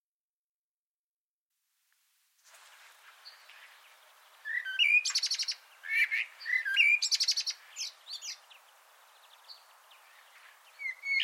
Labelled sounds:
Common Blackbird (Turdus merula)
- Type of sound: song
- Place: Hägendorf, Olten, Solothurn, Switzerland
- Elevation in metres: 500
- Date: 2015-04-08 12:45